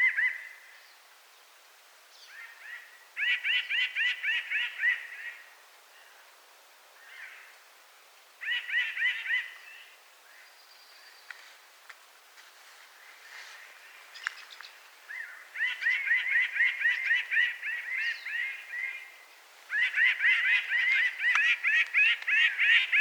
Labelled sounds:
Pinyon Jay (Gymnorhinus cyanocephalus)
- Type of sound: call